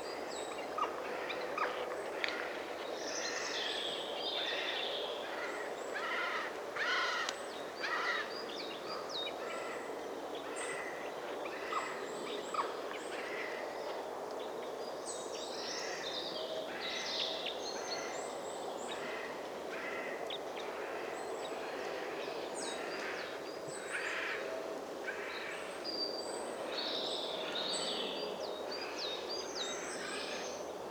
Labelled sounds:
Eurasian Jay (Garrulus glandarius)